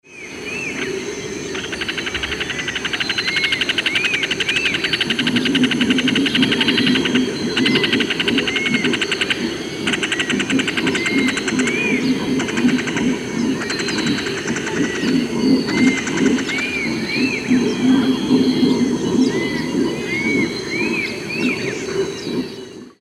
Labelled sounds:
Ringed Kingfisher (Megaceryle torquata)
- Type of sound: call
- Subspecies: torquata
- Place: Orellana: Laguna Añangu ('Napo Wildlife Center'), s-bank Río Napo, Ecuador
- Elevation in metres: 230
- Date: 1995-12-13 6:15